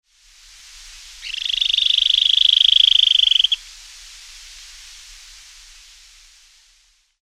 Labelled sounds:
Patagonian Canastero (Pseudasthenes patagonica)
- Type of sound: song
- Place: Puerto Madryn, Chubut, Argentina
- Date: 2003-11-29